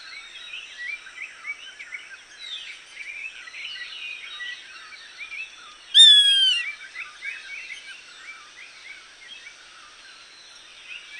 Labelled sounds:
Lesser Yellownape (Picus chlorolophus)
- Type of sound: call